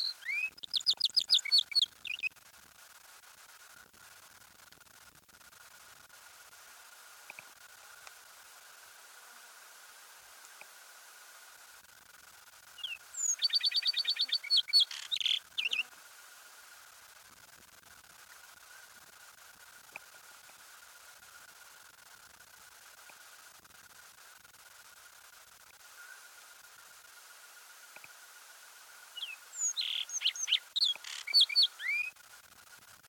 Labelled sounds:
Lark Sparrow (Chondestes grammacus)
- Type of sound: song